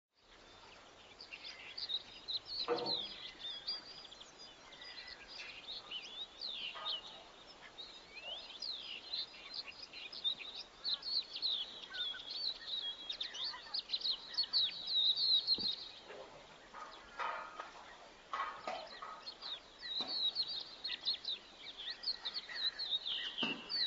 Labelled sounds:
Crested Lark (Galerida cristata)
- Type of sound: song
- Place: Gülpe, Brandenburg, Germany
- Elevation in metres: 25
- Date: 2011-03-14 16:55
- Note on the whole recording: Singing perched on a cow barn